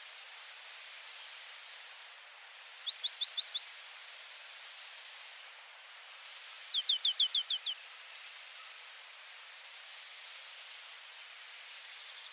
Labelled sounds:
Bachman's Sparrow (Peucaea aestivalis)
- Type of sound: song